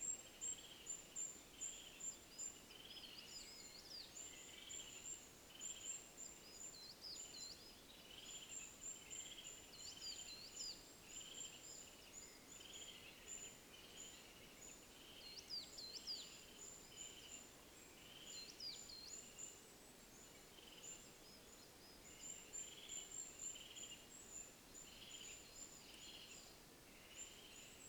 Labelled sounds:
Eurasian Treecreeper (Certhia familiaris)
- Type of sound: song